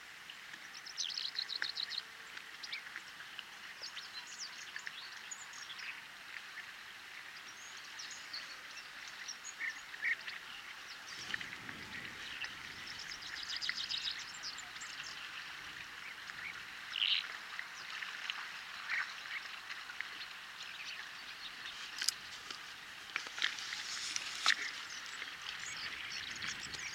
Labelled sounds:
Calandra Lark (Melanocorypha calandra)
- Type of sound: flight call